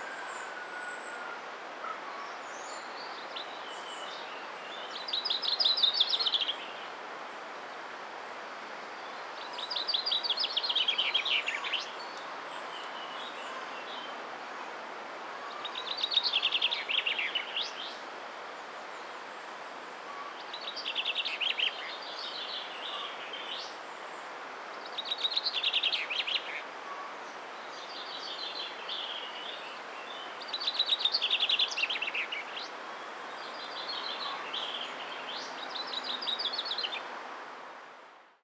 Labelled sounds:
Common Chaffinch (Fringilla coelebs)
- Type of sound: song